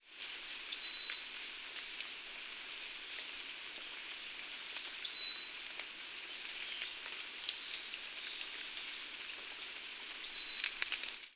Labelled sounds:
Chestnut-breasted Chlorophonia (Chlorophonia pyrrhophrys)
- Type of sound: call
- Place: Napo: 'Cabañas San Isidro', 1-2 km SW Cosanga, Ecuador
- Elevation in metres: 2100
- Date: 2024-03-10 17:26